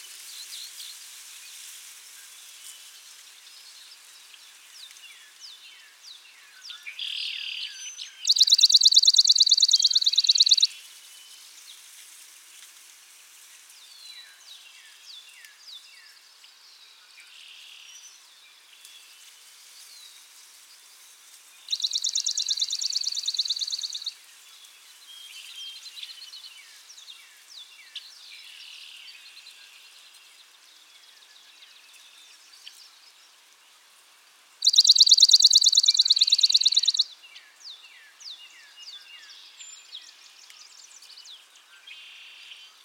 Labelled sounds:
Swamp Sparrow (Melospiza georgiana)
- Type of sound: song